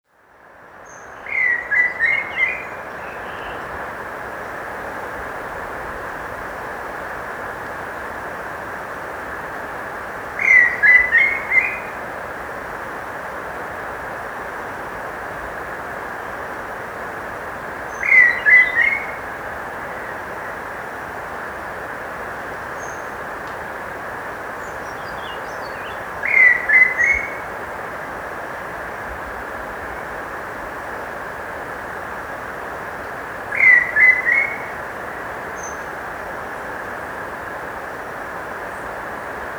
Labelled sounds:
Brown Tinamou (Crypturellus obsoletus)
- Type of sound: song
- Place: Yanachaga Chemillen, Peru
- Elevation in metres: 1000